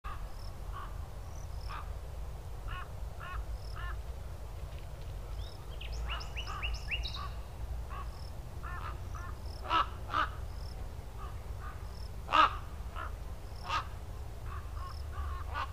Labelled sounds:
Northern Raven (Corvus corax)
- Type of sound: alarm call, call
- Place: Ainsa (near Aínsa), Huesca, Aragón, Spain
- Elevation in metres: 800
- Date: 2017-04-27
- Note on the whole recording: Acosando a un zorro. Grabado en un muladar donde se sirven restos de ganado a las aves carroñeras